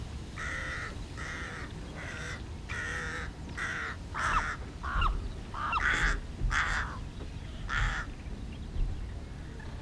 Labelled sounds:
Rook (Corvus frugilegus)
- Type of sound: call
- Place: WWT Slimbridge, Gloucestershire, England, United Kingdom
- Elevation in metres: 10
- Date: 2022-10-29 9:47